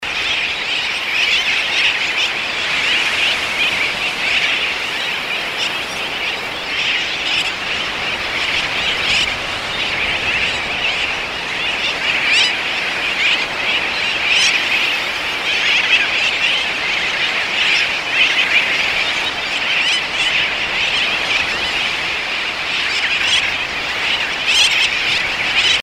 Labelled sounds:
Sooty Tern (Onychoprion fuscatus)
- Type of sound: call
- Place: Dry Tortugas National Park, Florida, United States
- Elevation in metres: 0
- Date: 2013-04-10 10:30
- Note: The huge cacophony of the Sooty Tern colony on Bush Key, there were a few Brown Noddys in the mix here but good luck picking them out